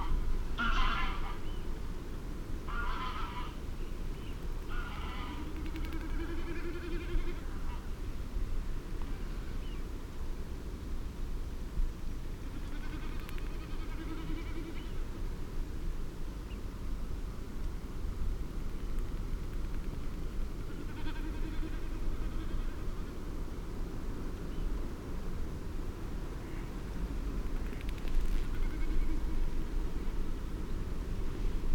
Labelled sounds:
Common Snipe (Gallinago gallinago)
- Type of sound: song